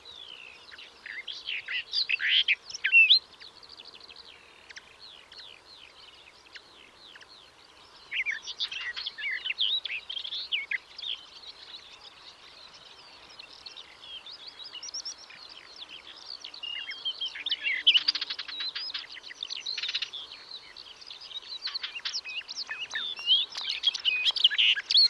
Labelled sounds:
Barred Warbler (Curruca nisoria)